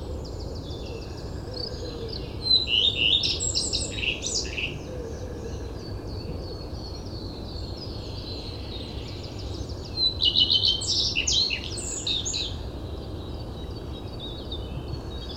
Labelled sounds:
Common Redstart (Phoenicurus phoenicurus)
- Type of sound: song